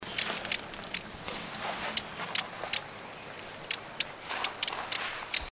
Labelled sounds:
Hume's Bush Warbler (Horornis brunnescens)
- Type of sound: call
- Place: Yongkola, Bhutan
- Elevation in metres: 1600
- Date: 2012-11-17 17:00
- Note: A single bird seen here in thick bushes sloping down hill